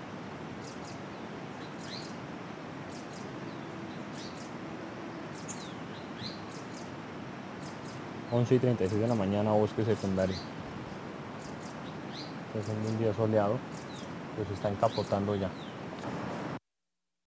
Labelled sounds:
Azara's Spinetail (Synallaxis azarae)